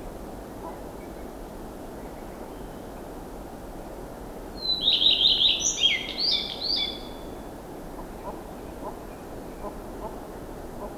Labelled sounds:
Common Redstart (Phoenicurus phoenicurus)
- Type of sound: song